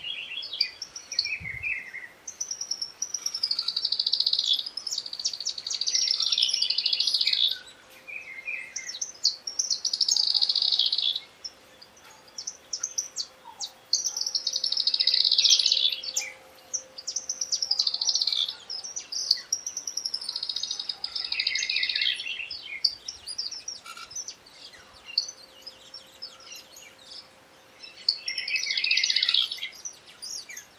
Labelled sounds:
Fork-tailed Flycatcher (Tyrannus savana)
- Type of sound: song